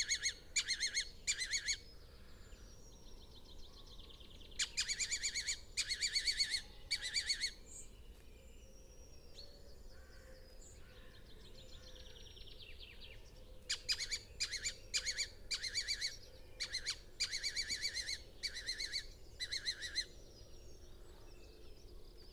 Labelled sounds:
Little Owl (Athene noctua)
- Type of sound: call